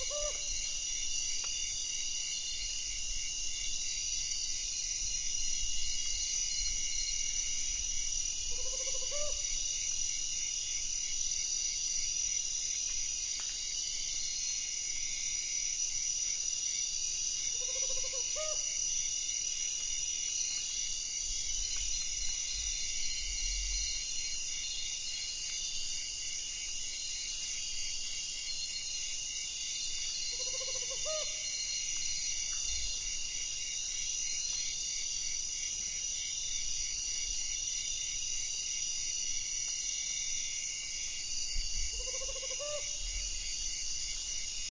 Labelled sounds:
Tropical Screech Owl (Megascops choliba)
- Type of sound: song